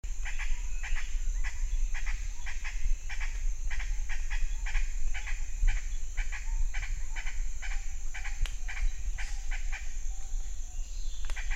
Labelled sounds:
Lettered Aracari (Pteroglossus inscriptus)
- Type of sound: song
- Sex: female, male
- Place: Itaituba, Para, Brazil
- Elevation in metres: 180
- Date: 2011-12-03 11:00